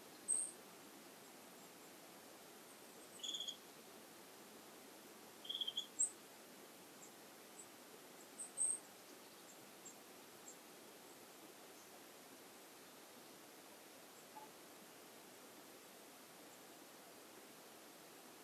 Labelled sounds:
European Crested Tit (Lophophanes cristatus)
- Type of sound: call